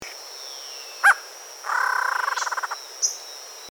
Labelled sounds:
Collared Antshrike (Thamnophilus bernardi)
- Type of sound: call
- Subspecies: bernardi
- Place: Jorupe reserve, east of Macará, Loja, Ecuador
- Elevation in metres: 600
- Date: 2007-12-17 09:30